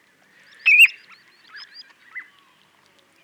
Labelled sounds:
Common Ringed Plover (Charadrius hiaticula)
- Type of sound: flight call
- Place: Dragey-Ronthon, Manche, Normandy, France
- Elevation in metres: 10
- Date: 2019-08-24 22:00